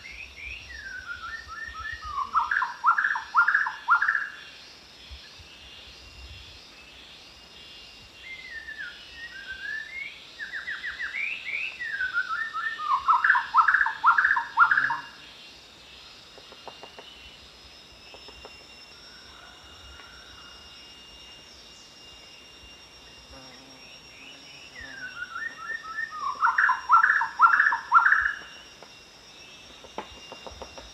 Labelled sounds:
White-crowned Shama (Copsychus stricklandii)
- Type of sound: song